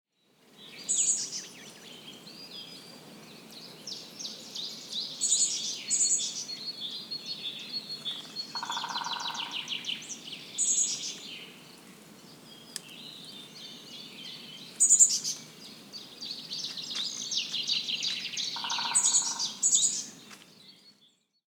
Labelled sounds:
Eurasian Blue Tit (Cyanistes caeruleus)
- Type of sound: call
- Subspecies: raddei
- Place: Darkesh, Maneh Va Samalqan, North Khorasan Province, Iran
- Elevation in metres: 1600
- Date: 2022-04-30 09:50